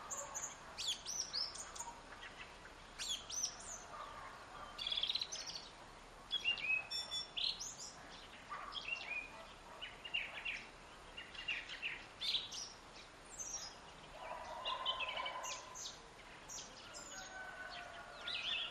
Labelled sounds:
Song Thrush (Turdus philomelos)
- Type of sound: song